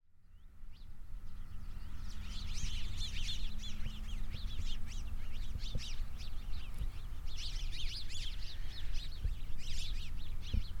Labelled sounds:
Spanish Sparrow (Passer hispaniolensis)
- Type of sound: call, flight call
- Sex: female, male
- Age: adult
- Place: Qizilagac, "Little Kizil-Agach", Azerbaijan
- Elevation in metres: -30
- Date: 2022-10-19 08:30
- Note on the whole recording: Flock calls; small group of migrants calling whilst feeding in bramble / tamarisk on edge of Caspian Sea